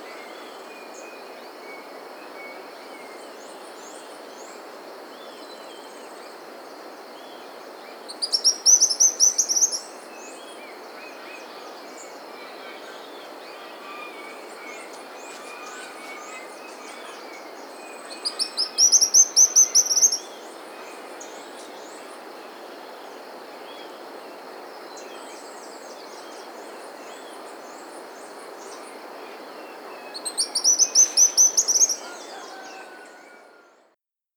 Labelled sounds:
Tropical Kingbird (Tyrannus melancholicus)
- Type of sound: song